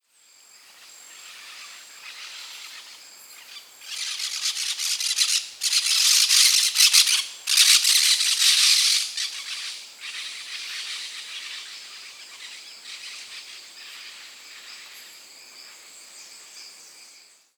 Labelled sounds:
Brown-throated Parakeet (Eupsittula pertinax)
- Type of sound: flight call
- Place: Route de Guatemala (Kourou), French Guiana
- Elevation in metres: 10
- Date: 2020-02-21 17:30